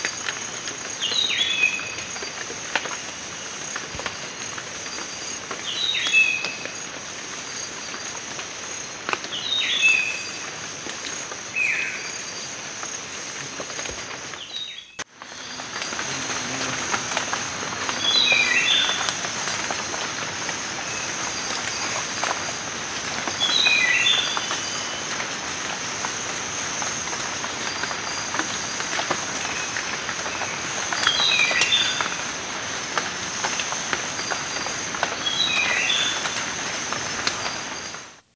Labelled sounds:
White-breasted Wood Wren (Henicorhina leucosticta)
- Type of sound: song